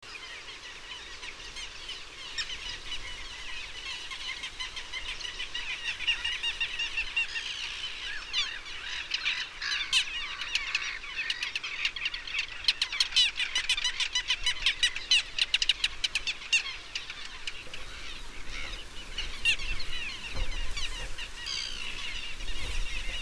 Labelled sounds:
Little Gull (Hydrocoloeus minutus)
- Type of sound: call
- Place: Parikkala, Imatra, South Karelia, Finland
- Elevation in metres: 70
- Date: 2004-06-29